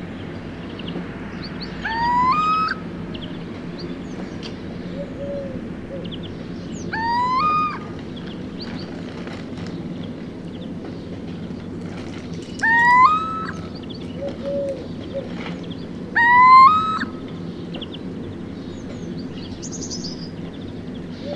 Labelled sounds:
Little Owl (Athene noctua)
- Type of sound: song